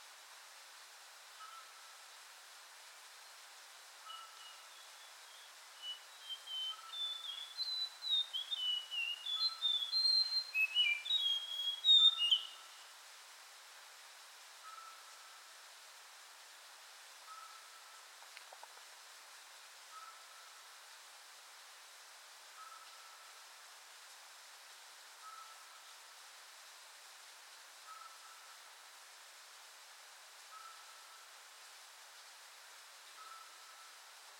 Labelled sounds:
Blue Whistling Thrush (Myophonus caeruleus)
- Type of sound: song